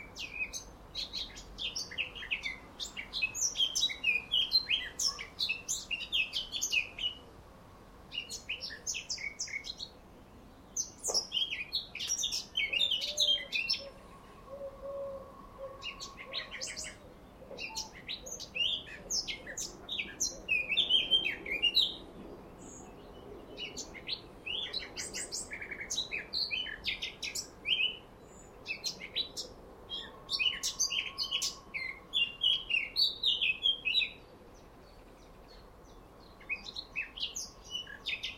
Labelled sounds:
Eurasian Blackcap (Sylvia atricapilla)
- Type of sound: song